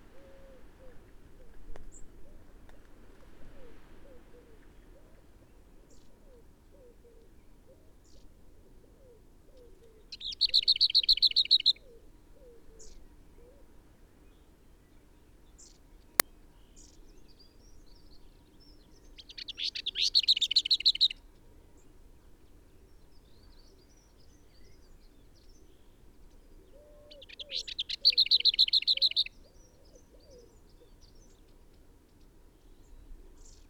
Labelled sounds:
Lesser Whitethroat (Curruca curruca)
- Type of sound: song